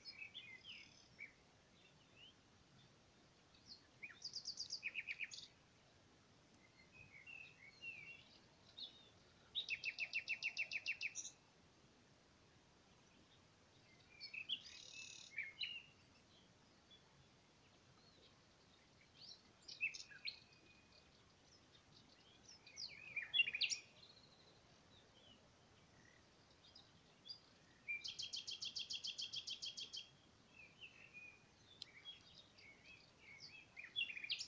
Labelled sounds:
Common Nightingale (Luscinia megarhynchos)
- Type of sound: song